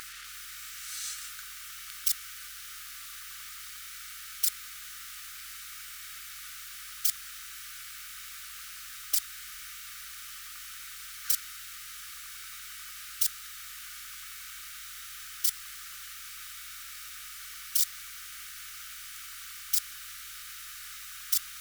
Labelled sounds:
Maquis Bush-cricket (Rhacocleis silvestrii)
- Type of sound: calling song
- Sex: male
- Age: adult
- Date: 2005-08-25 22:00
- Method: studio recording
- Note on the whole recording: original filename: PTSI0502.wav, in großem Käfig 20x30x20 cm; Text s. Protokoll, 1 kHz Hochpass